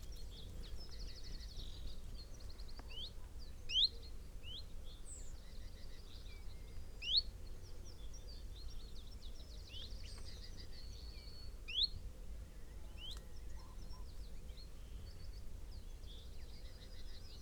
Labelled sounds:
Common Chiffchaff (Phylloscopus collybita)